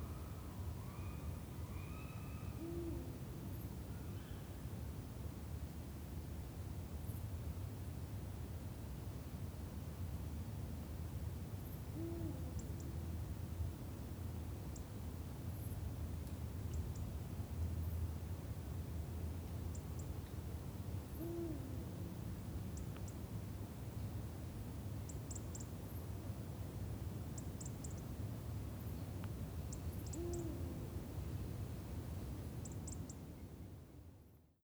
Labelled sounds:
Eurasian Eagle-Owl (Bubo bubo)
- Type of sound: song